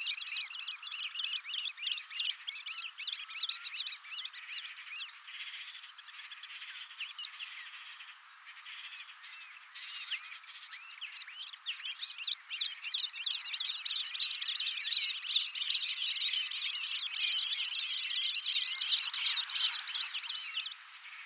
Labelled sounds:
Biscutate Swift (Streptoprocne biscutata)